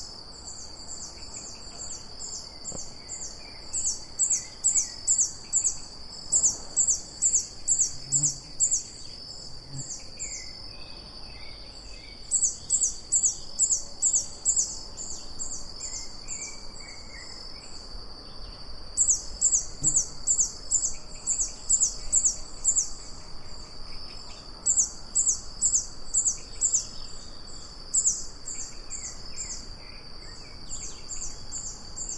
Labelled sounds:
White-chinned Sapphire (Chlorestes cyanus)
- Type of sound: song